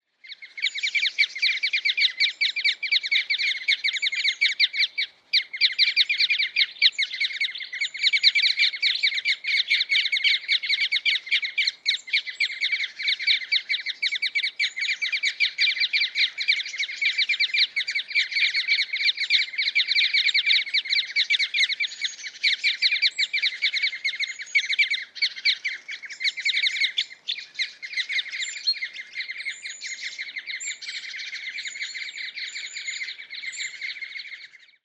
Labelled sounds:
Red Crossbill (Loxia curvirostra)
- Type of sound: excitement call
- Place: Bäcksjön, Umeå, Västerbottens län, Sweden
- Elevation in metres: 70
- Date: 2024-03-08 08:00
- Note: SNR 51dB (ISO/ITU). Call type N4/C